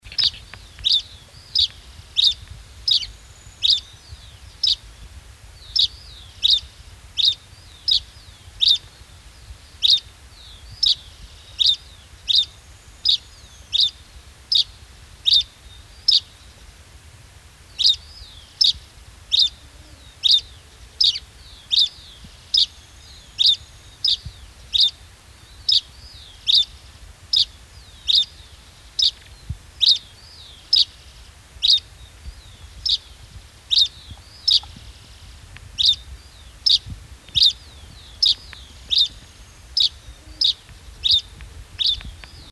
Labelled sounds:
Grey-hooded Sierra Finch (Phrygilus gayi)
- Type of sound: song
- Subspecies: caniceps
- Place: Salta: Finca El Candado, Argentina
- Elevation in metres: 2860
- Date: 2015-01-22 06:30
- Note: Bushy canyon in open grassland